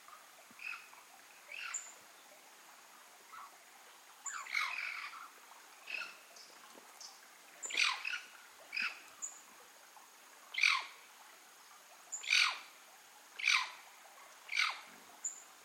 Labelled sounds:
Black-throated Magpie-Jay (Calocitta colliei)
- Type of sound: call